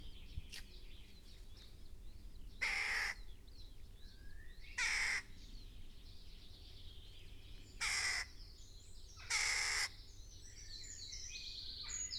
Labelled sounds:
Western Jackdaw (Coloeus monedula)
- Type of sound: call
- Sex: female, male
- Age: juvenile
- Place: Ryedale District (near West Heslerton), North Yorkshire, England, United Kingdom
- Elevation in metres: 160
- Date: 2015-06-10 07:12
- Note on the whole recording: Juvenile jackdaw calls ... not filtered ... parabolic